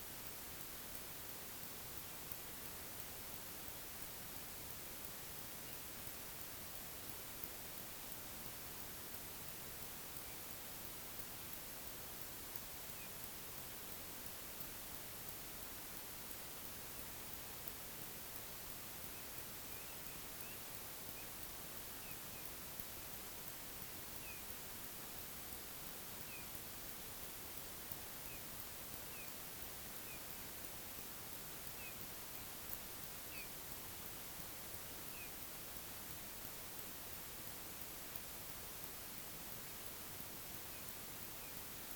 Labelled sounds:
Eurasian Bullfinch (Pyrrhula pyrrhula)